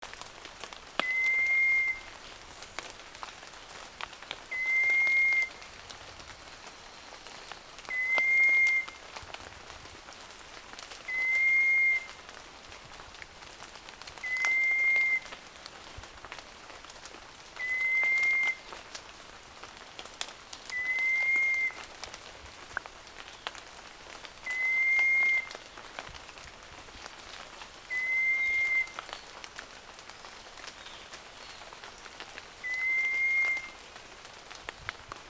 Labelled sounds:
Bicolored Antpitta (Grallaria rufocinerea)
- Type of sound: call
- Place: Rio Blanco, Manizales, Caldas, Colombia
- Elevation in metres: 2500
- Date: 2010-01-27 14:30
- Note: bird not seen calling